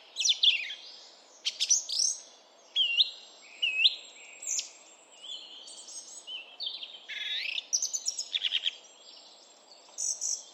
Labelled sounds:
Song Thrush (Turdus philomelos)
- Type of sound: song